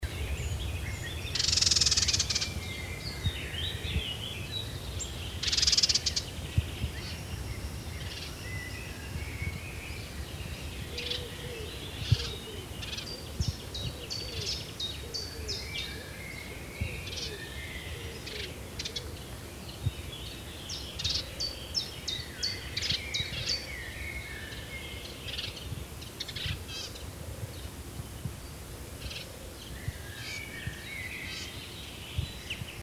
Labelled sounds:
Melodious Warbler (Hippolais polyglotta)
- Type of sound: alarm by family group
- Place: La Grande Bougreliére, Pays de la Loire, France
- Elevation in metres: 100
- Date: 2010-07-15 09:00